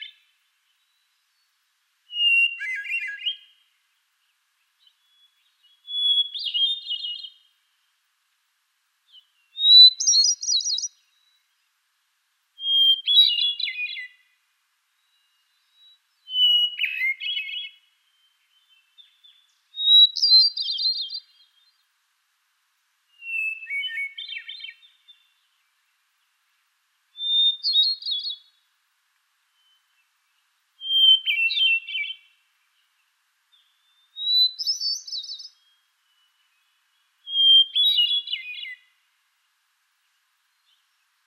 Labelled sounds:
Hermit Thrush (Catharus guttatus)